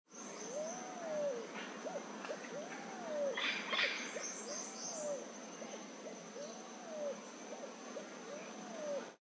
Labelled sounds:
Pale-vented Pigeon (Patagioenas cayennensis)
- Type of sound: song
- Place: La Pedregoza, Puerto Carreño, Vichada, Colombia
- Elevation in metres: 60
- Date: 2013-01-09 06:09